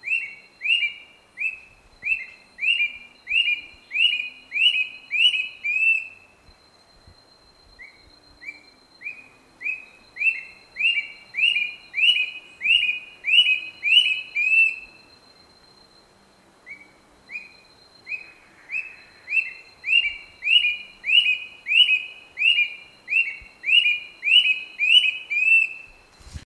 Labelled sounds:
Bright-rumped Attila (Attila spadiceus)
- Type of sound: song